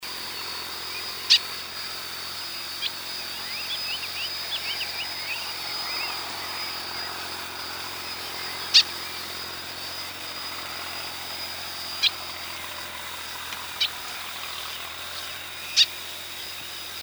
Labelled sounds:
Cinnamon Tanager (Schistochlamys ruficapillus)
- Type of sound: call, song
- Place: Serra da Canastra. São José do Barreiro, Brazil
- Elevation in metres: 900
- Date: 1998-10-21 14:00
- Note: calls by female-plumaged bird - song by unseen bird